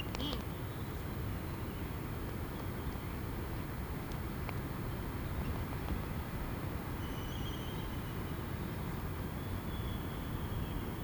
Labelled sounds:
Black-footed Albatross (Phoebastria nigripes)
- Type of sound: call